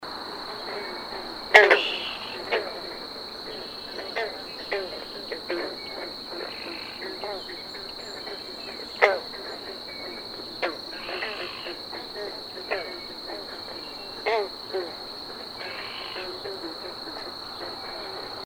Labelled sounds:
Virginia Rail (Rallus limicola)
- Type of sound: call, kicker
- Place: Lower Moreland Township (near Bryn Athyn), Montgomery County, Pennsylvania, United States
- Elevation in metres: 40
- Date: 2017-07-16 06:32